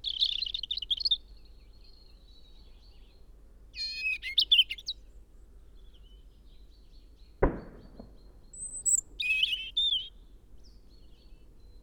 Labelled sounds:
European Robin (Erithacus rubecula)
- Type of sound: song